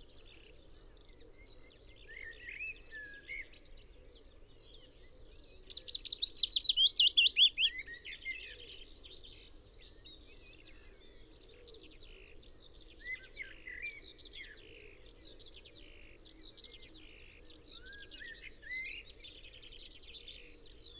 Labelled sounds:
Willow Warbler (Phylloscopus trochilus)
- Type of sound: song